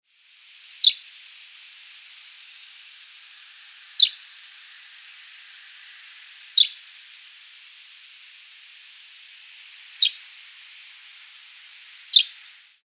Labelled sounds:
Rufous-banded Miner (Geositta rufipennis)
- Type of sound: song
- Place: Uspallata, Mendoza, Argentina
- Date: 2004-02-15